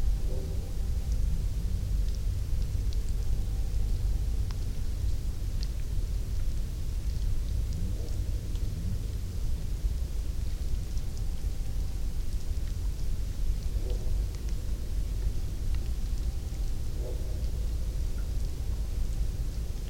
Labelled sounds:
Ural Owl (Strix uralensis)
- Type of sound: song